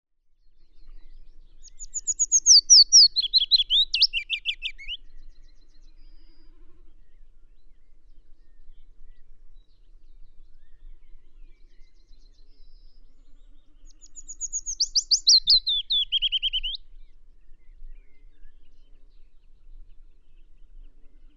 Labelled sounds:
Willow Warbler (Phylloscopus trochilus)
- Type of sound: song
- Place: Biebrza and Narew Valley, Poland
- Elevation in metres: 110
- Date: 2020-04-26 18:30